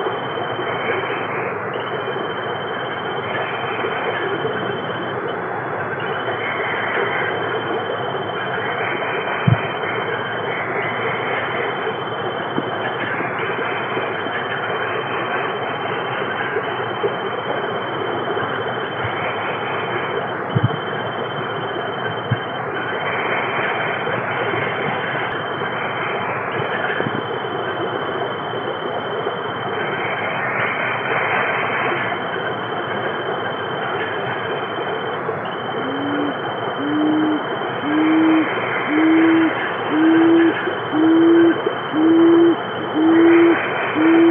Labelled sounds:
Papuan Frogmouth (Podargus papuensis)
- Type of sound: song